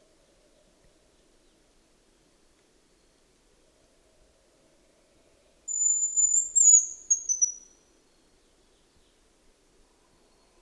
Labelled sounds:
Hazel Grouse (Tetrastes bonasia)
- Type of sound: song